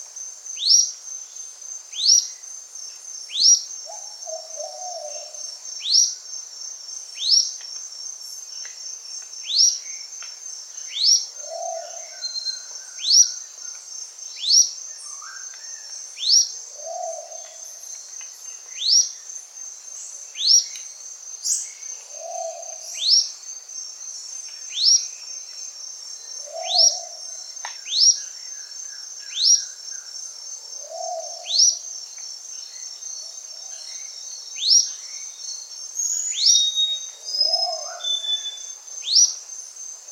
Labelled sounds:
Blue-crowned Manakin (Lepidothrix coronata)
- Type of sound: song
- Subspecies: coronata
- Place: San Jose de Payamino (near San José de Payamino), Cantón de Loreto, Orellana, Ecuador
- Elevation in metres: 360
- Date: 2023-08-30 08:00